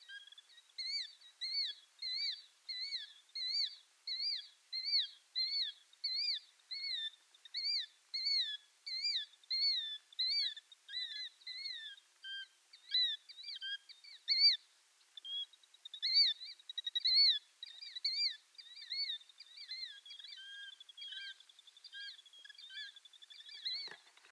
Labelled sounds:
Killdeer (Charadrius vociferus)
- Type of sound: call